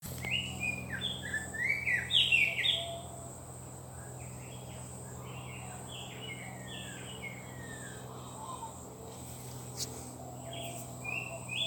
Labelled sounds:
Grey Whistler (Pachycephala simplex)
- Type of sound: song
- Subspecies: simplex
- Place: Moth Block (Casuarina Coastal Reserve Land Care Group) (near Tiwi), Darwin Municipality, Northern Territory, Australia
- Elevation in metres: 10
- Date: 2022-03-08 07:40